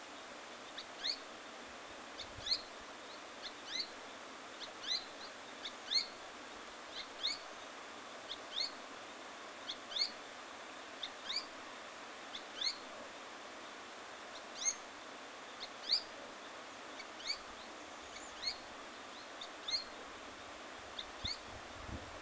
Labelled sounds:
Azara's Spinetail (Synallaxis azarae)
- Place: Montaño (Villamaría, Caldas), Colombia
- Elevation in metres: 2200
- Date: 2024-04-09 11:05